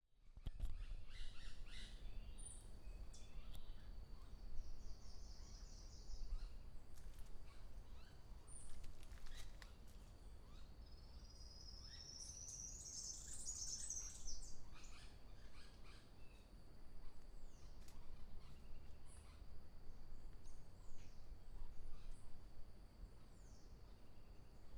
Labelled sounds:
White-breasted Parakeet (Pyrrhura albipectus)
- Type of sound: alarm call, call, song
- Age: adult
- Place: Cóndor Mirador road, El Pangui, Zamora Chinchipe, Ecuador
- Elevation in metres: 1500
- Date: 2022-01-05 08:30